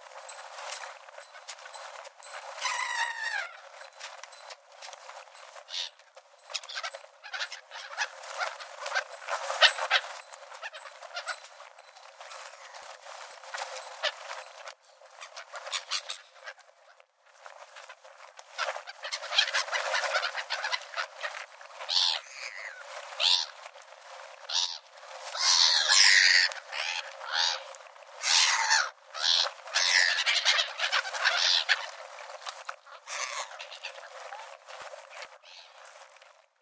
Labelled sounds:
Black-headed Gull (Chroicocephalus ridibundus)
- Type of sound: call